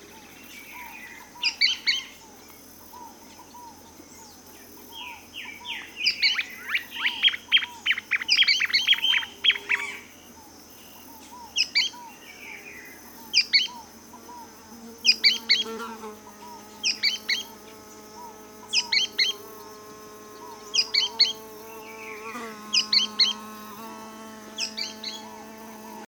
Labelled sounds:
Sooty-fronted Spinetail (Synallaxis frontalis)